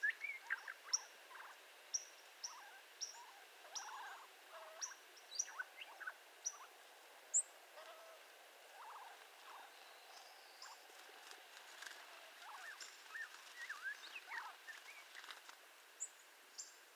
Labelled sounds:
Curve-billed Thrasher (Toxostoma curvirostre)